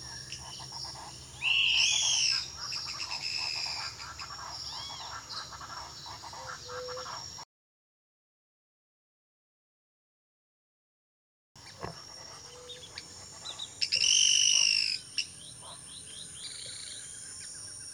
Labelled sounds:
Pale-eyed Pygmy Tyrant (Atalotriccus pilaris)
- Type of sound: song